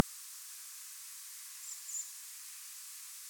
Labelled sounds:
Common Blackbird (Turdus merula)
- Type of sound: flight call
- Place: Maarn, Utrechtse Heuvelrug, Utrecht, Netherlands
- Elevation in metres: 10
- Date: 2018-09-29 04:00